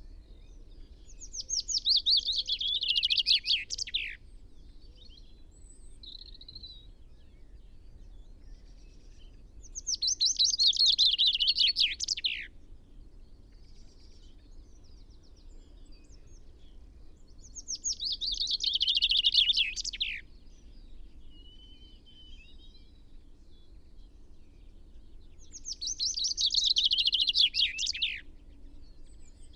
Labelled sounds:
Willow Warbler (Phylloscopus trochilus)
- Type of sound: song